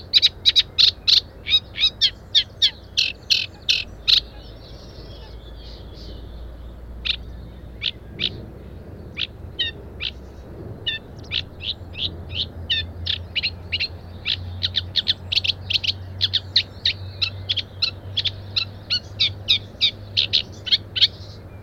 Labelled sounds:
Eurasian Reed Warbler (Acrocephalus scirpaceus)
- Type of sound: song